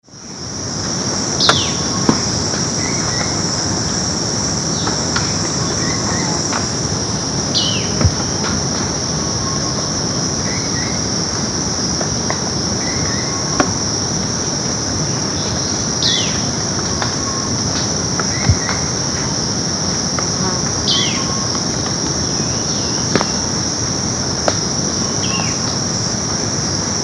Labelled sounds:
Golden-headed Manakin (Ceratopipra erythrocephala)
- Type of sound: call, song
- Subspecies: berlepschi
- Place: Morona-Santiago: e-slope Cord. de Cutucú: Uuntsuants, Ecuador
- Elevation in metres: 1000
- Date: 2002-01-27 15:50